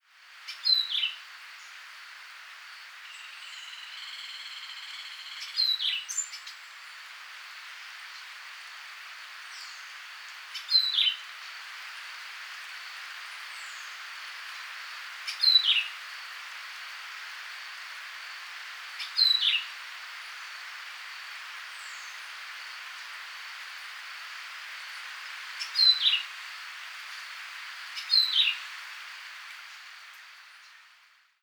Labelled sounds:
Orange-billed Nightingale-Thrush (Catharus aurantiirostris)
- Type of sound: song
- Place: Provincia de Puntarenas; Coto Brus, Finca Rio Negro, Costa Rica
- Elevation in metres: 1100
- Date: 2016-11-22 08:30